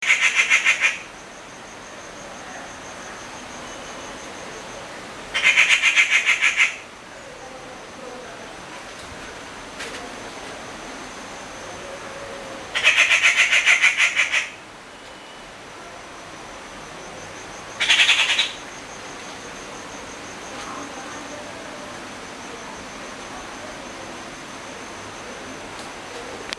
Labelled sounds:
Rufous Treepie (Dendrocitta vagabunda)
- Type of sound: call
- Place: Manipal, Udupi, Karnataka, India
- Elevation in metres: 100
- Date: 2018-07-21 12:30